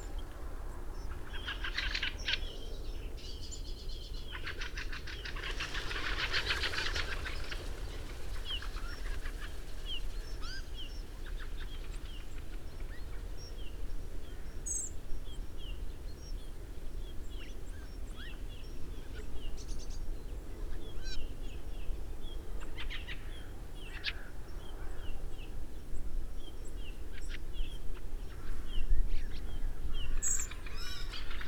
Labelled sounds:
Eurasian Bullfinch (Pyrrhula pyrrhula)
- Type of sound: call